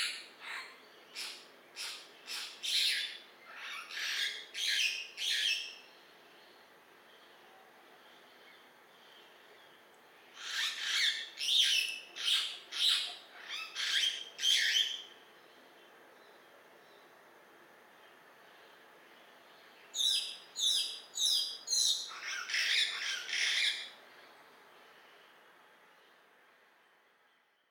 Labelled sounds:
Long-tailed Glossy Starling (Lamprotornis caudatus)
- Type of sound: song